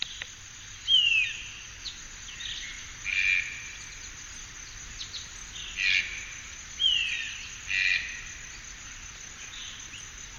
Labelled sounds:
Crane Hawk (Geranospiza caerulescens)
- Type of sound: song
- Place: Urussanga, Urussanga, Santa Catarina, Brazil
- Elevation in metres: 60
- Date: 2014-03-08 08:00